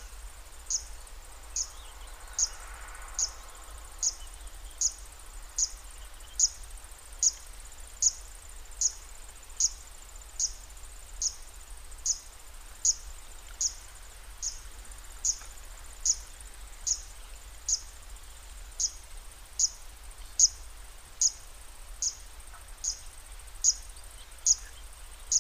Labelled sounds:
Zitting Cisticola (Cisticola juncidis)
- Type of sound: flight call